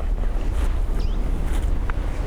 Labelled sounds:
Pallas's Leaf Warbler (Phylloscopus proregulus)
- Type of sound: call
- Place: Swalmen, Roermond, Limburg, Netherlands
- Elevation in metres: 20
- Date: 2023-01-29 11:00